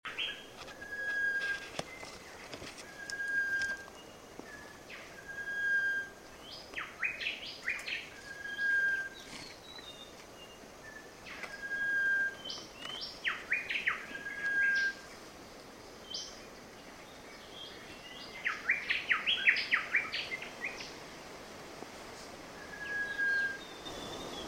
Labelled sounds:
Southern Shrikebill (Clytorhynchus pachycephaloides)
- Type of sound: call
- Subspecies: grisescens
- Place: Loru, Espiritu Santo, Vanuatu
- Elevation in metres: 20
- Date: 2015-09-11 09:30
- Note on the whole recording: Uncommon here, in quite good forest